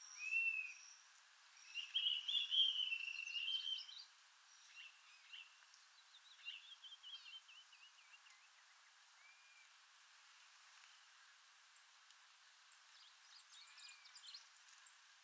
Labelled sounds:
Dusky-capped Flycatcher (Myiarchus tuberculifer)